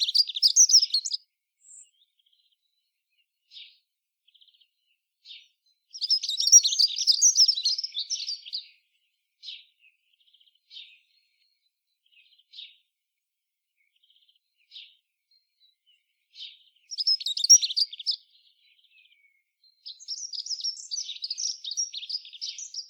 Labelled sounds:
Dunnock (Prunella modularis)
- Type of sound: song